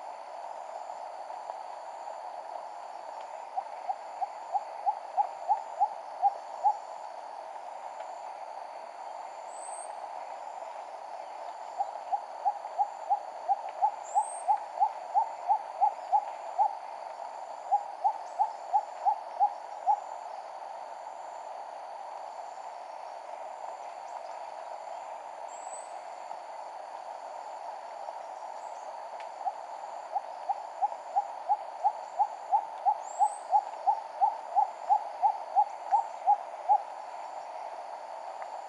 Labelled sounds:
Little Cuckoo-Dove (Macropygia ruficeps)
- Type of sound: song